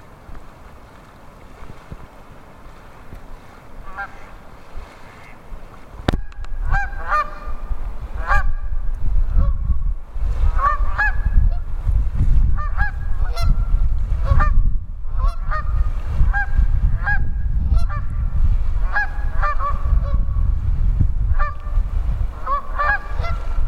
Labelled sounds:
Canada Goose (Branta canadensis)